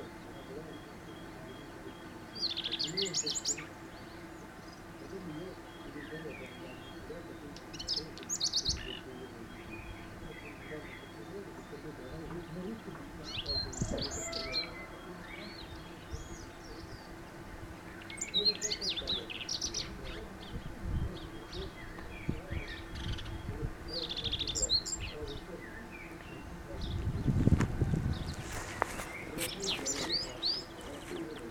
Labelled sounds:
Common Redstart (Phoenicurus phoenicurus)
- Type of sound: song